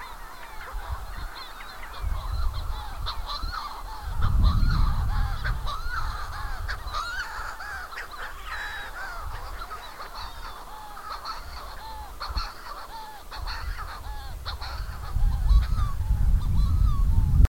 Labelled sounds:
Manx Shearwater (Puffinus puffinus)
- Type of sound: flight call